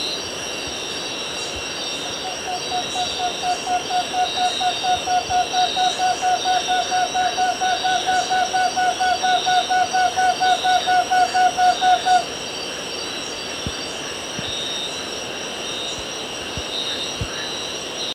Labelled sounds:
Rufescent Screech Owl (Megascops ingens)
- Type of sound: song